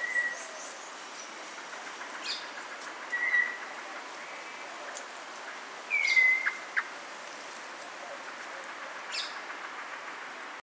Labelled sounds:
Rufous-backed Thrush (Turdus rufopalliatus)
- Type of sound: call